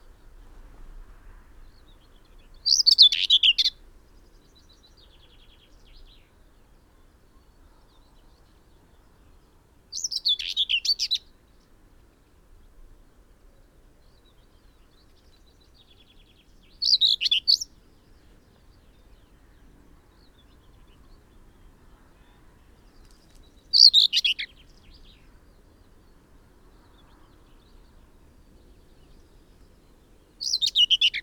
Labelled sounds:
Common Whitethroat (Curruca communis)
- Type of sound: song
- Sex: male
- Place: Ryedale District (near Helperthorpe), North Yorkshire, England, United Kingdom
- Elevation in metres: 80
- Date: 2014-05-07 07:24